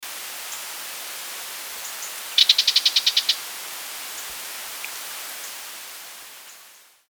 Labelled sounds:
Sardinian Warbler (Sylvia melanocephala)
- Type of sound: call
- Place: Croatia Dol, Hvar, Croatia
- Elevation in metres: 200
- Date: 2010-10-24 09:00